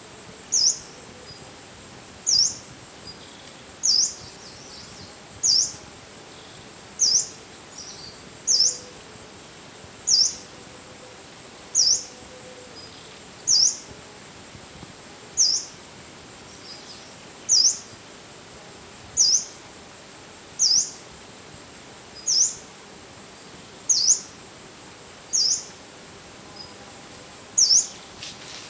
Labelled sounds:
Yellow-browed Warbler (Phylloscopus inornatus)
- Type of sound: call